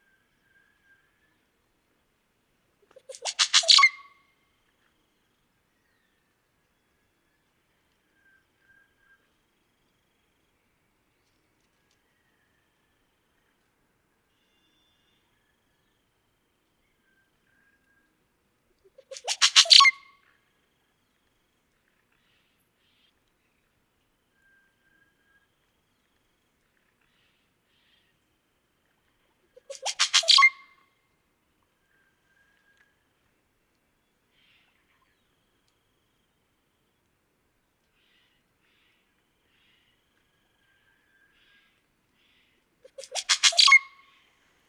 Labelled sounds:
Dusky-green Oropendola (Psarocolius atrovirens)
- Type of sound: song